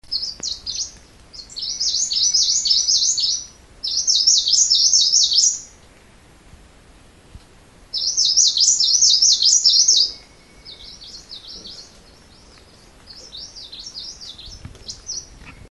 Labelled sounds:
Hartert's Leaf Warbler (Phylloscopus goodsoni)
- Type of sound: song
- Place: ShengTangShan, China
- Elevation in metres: 5
- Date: 2011-04-18 17:00
- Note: May be a Phylloscopus goodsoni or Phylloscopus reguloides. It seems slowly flicks one wing at a time